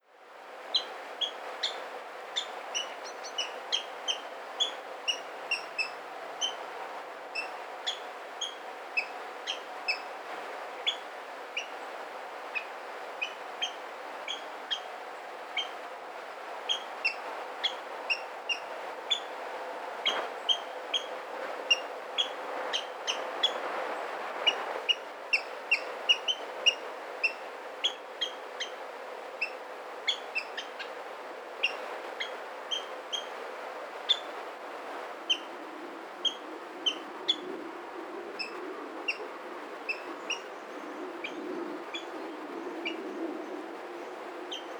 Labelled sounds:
Water Rail (Rallus aquaticus)
- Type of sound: alarm call, call
- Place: Lynn Point, Kings Lynn, Norfolk, United Kingdom
- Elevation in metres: 0
- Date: 2020-11-09 10:00